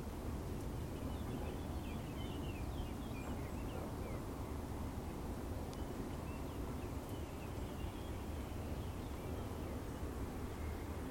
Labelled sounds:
Eurasian Blackcap (Sylvia atricapilla)
- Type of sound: song